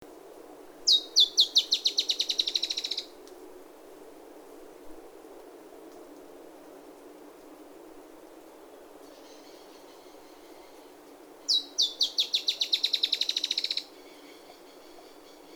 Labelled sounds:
Dusky-tailed Antbird (Drymophila malura)
- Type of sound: song
- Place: Monte Alegre, Telêmaco Borba, Paraná, Brazil
- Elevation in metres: 850
- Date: 2014-07-22 07:00
- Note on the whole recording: FCF01101 - Fonoteca Casa da Floresta